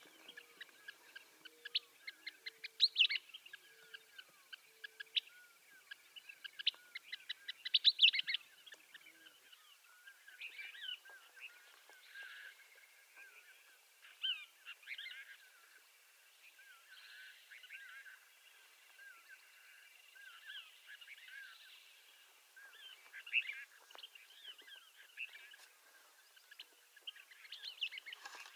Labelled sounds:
Western Kingbird (Tyrannus verticalis)
- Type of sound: dawn song